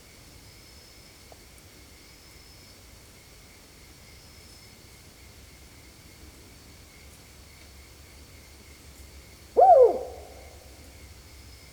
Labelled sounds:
Black-banded Owl (Strix huhula)